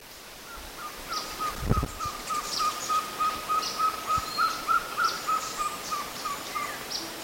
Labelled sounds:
Gartered Trogon (Trogon caligatus)
- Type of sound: song
- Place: Sendero Potosí., Nicaragua
- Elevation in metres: 380
- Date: 2016-01-07 08:00